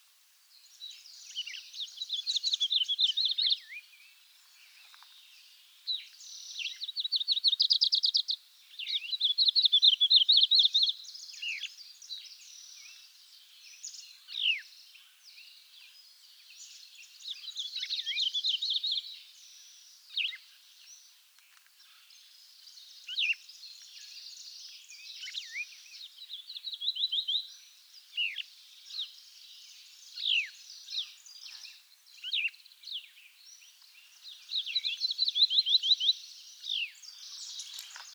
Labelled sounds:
Painted Whitestart (Myioborus pictus)